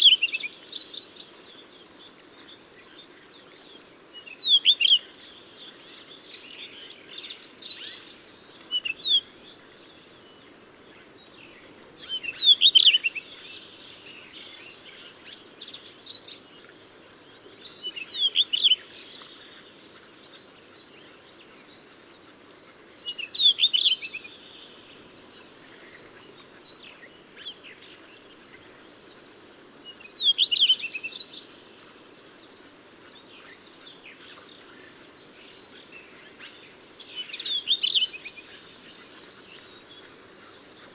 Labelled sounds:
Blue Rock Thrush (Monticola solitarius)
- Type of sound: song